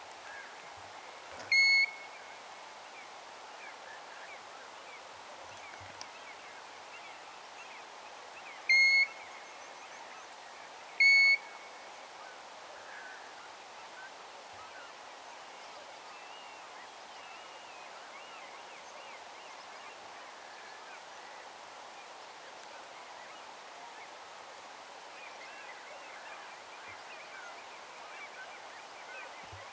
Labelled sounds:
European Golden Plover (Pluvialis apricaria)
- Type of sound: call